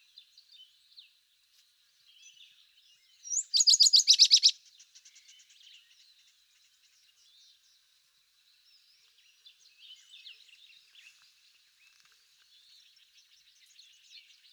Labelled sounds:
Oaxaca Sparrow (Aimophila notosticta)
- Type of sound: song
- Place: San Agustín Etla, San Agustín Etla, Oaxaca, Mexico
- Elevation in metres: 1800
- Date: 2023-05-06 06:45